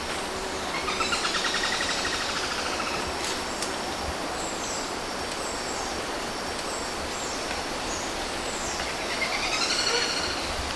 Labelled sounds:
Yellow-billed Malkoha (Rhamphococcyx calyorhynchus)
- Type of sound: song
- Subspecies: calyorhynchus
- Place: Gunung Mahawu, Minahasa, North Sulawesi, Indonesia
- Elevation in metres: 1300
- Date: 2013-09-25 09:00